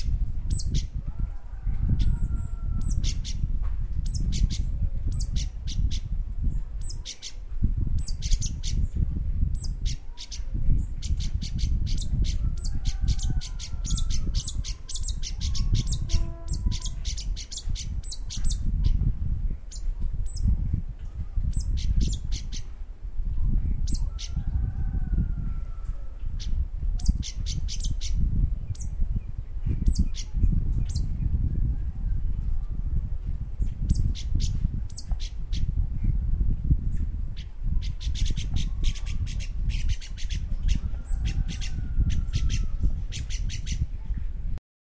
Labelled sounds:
Streaked Laughingthrush (Trochalopteron lineatum)
- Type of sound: call